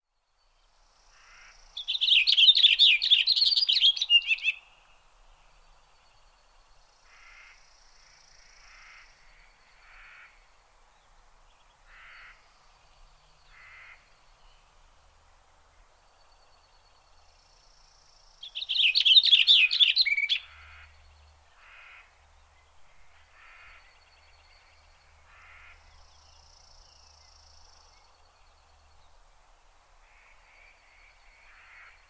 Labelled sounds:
Cassin's Finch (Haemorhous cassinii)
- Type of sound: song
- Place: Togwotee Pass, E of Grand Teton NP, Wyoming, United States
- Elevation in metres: 2845
- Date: 2007-06-11 07:07